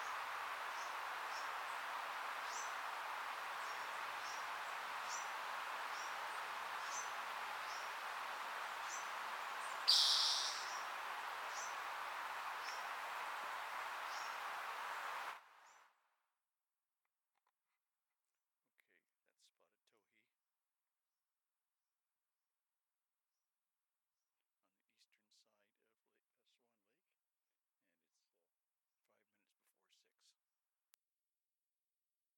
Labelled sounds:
Spotted Towhee (Pipilo maculatus)